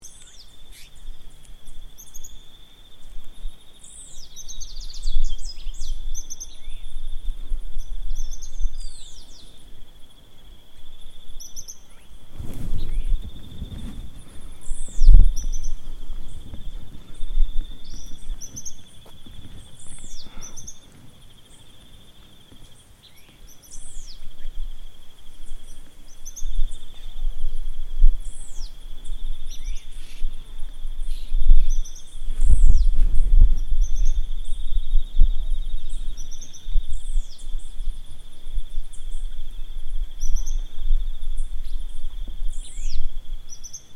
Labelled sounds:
Blue-black Grassquit (Volatinia jacarina)
- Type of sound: song
- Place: Ebéjico, Antioquia, Colombia
- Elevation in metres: 1100
- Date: 2017-06-30 09:00
- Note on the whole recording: Same individual as XC454484